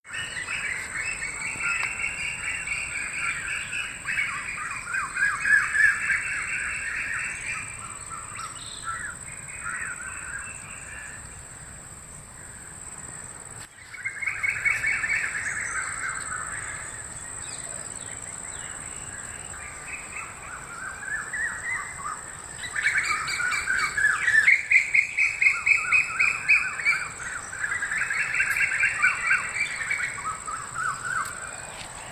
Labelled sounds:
Asian Koel (Eudynamys scolopaceus)
- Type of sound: call
- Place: IIT Madras, Chennai, Tamil Nadu, India
- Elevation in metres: 10
- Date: 2015-08-09 16:30